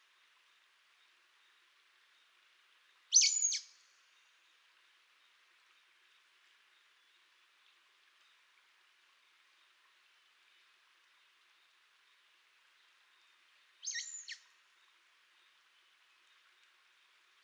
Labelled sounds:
Sulphur-bellied Flycatcher (Myiodynastes luteiventris)